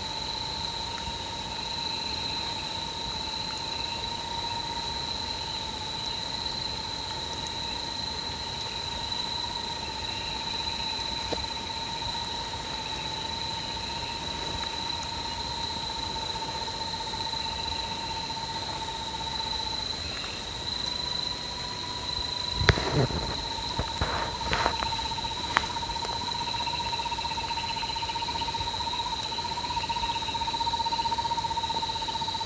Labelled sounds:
Buff-fronted Owl (Aegolius harrisii)
- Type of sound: song